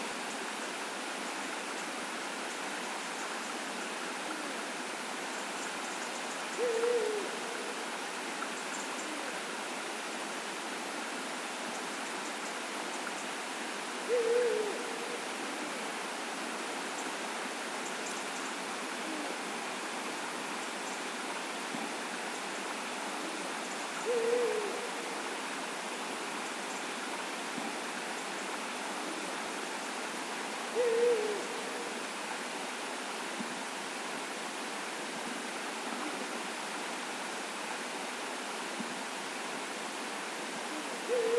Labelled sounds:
Eurasian Eagle-Owl (Bubo bubo)
- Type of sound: song